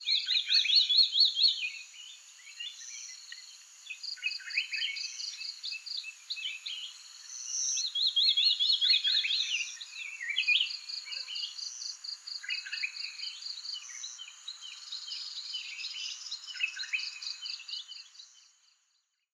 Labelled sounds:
Great Iora (Aegithina lafresnayei)
- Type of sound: song
- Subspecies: innotata
- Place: Na Hin Road 8, Phou Hin Poun NPA, Khammouane, Laos
- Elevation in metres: 240
- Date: 2021-07-14 07:00
- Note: Missed out on the first 1 or 2 notes of first song phrase